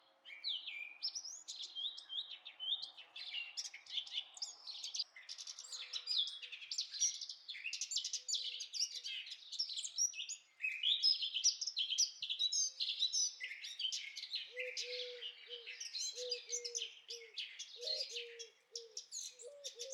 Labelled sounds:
Eurasian Blackcap (Sylvia atricapilla)
- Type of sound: song
- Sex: male
- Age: adult
- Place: Arrondissement de Montbard (near Magny-la-Ville), Côte-d'Or, Bourgogne-Franche-Comté, France
- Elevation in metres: 340
- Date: 2021-03-31 17:30